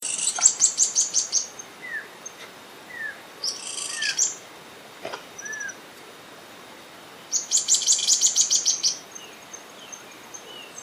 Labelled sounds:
Streaked Xenops (Xenops rutilans)
- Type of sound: song
- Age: adult
- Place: Botumirim, Minas Gerais, Brazil
- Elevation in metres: 950
- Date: 2020-01-13 17:31